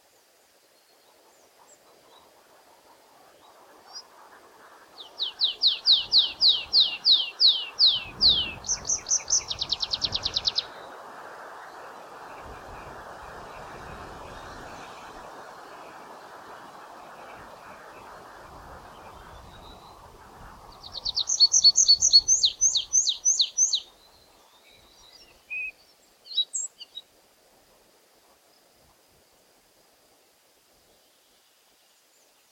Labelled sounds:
Semicollared Flycatcher (Ficedula semitorquata)
- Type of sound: song